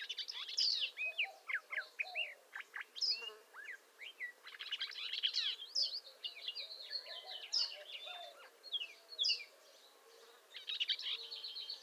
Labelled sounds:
Curve-billed Thrasher (Toxostoma curvirostre)